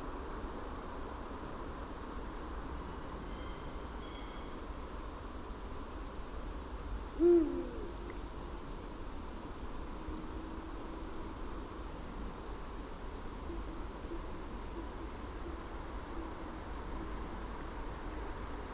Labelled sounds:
Eurasian Eagle-Owl (Bubo bubo)
- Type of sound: song